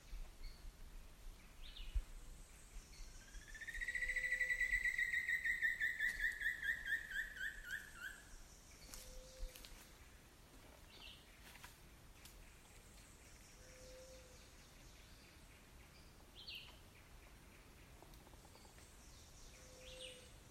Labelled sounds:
Buff-throated Woodcreeper (Xiphorhynchus guttatus)
- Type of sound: song
- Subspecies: guttatus
- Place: Biological Reserve Guaribas, Mamanguape, State of Paraíba, Brazil
- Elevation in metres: 140
- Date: 2022-12-07 09:30